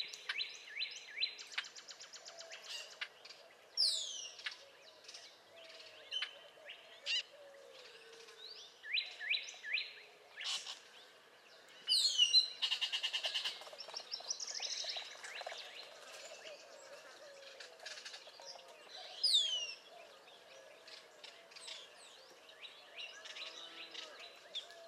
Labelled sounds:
Rose-throated Becard (Pachyramphus aglaiae)
- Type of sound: call